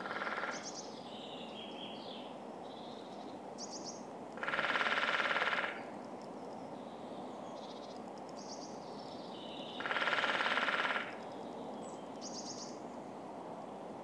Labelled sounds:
Lesser Spotted Woodpecker (Dryobates minor)
- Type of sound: drumming